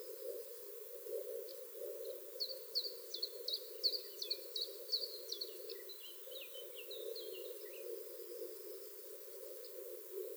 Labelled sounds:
Common Chiffchaff (Phylloscopus collybita)